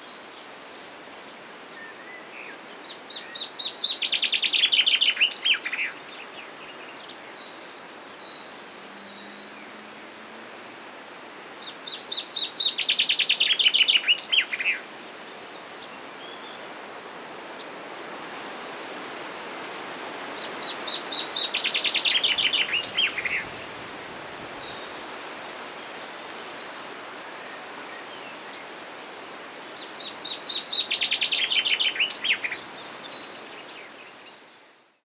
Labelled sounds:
Common Chaffinch (Fringilla coelebs)
- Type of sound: song